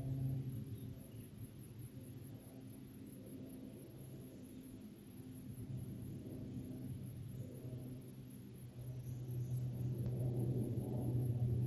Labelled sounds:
Yellow-faced Honeyeater (Caligavis chrysops)
- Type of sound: song